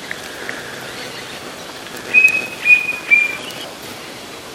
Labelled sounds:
Ochre-backed Woodpecker (Celeus ochraceus)
- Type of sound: song
- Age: adult
- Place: Palmeiras de Goiás, Palmeiras de Goiás, Goiás, Brazil
- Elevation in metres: 600
- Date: 2021-09-17 8:14